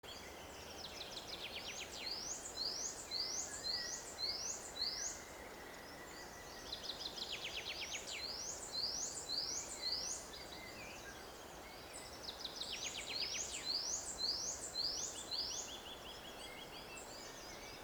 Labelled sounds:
Coal Tit (Periparus ater)
- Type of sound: song
- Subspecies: gaddi
- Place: Lerik, Ardabil Province, Azerbaijan
- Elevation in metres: 1100
- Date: 2019-04-05 12:30